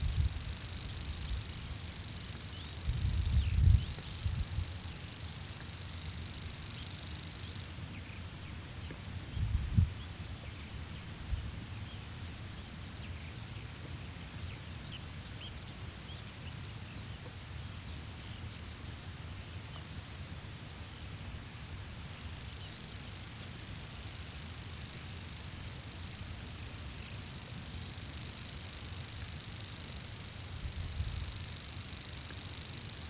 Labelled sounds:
Common Grasshopper Warbler (Locustella naevia)
- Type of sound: song